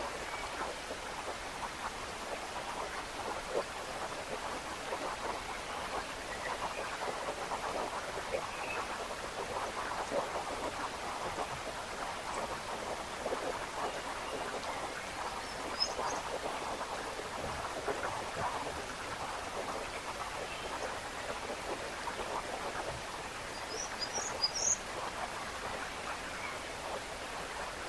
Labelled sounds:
Semicollared Flycatcher (Ficedula semitorquata)
- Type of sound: song